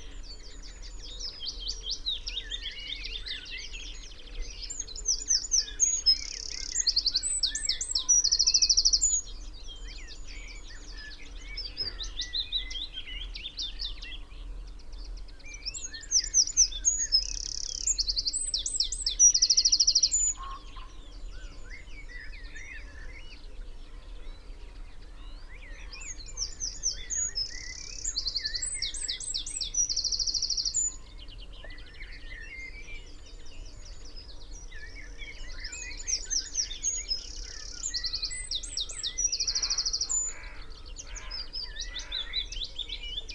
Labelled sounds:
Eurasian Wren (Troglodytes troglodytes)
- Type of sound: song